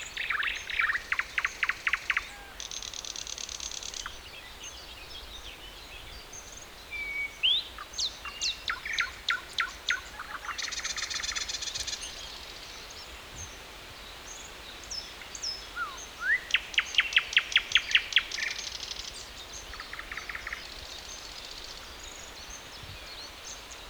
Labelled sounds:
Thrush Nightingale (Luscinia luscinia)
- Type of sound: song